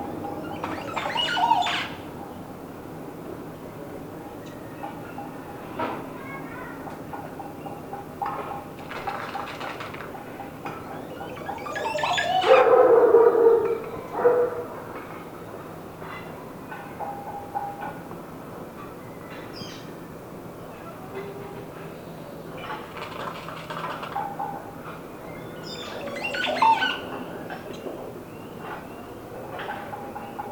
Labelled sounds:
Montezuma Oropendola (Psarocolius montezuma)
- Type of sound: song